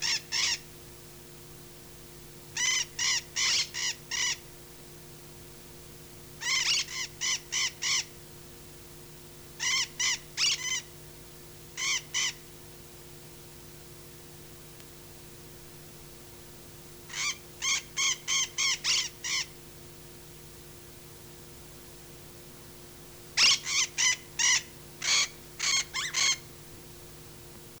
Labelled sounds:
Austral Parakeet (Enicognathus ferrugineus)
- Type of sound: call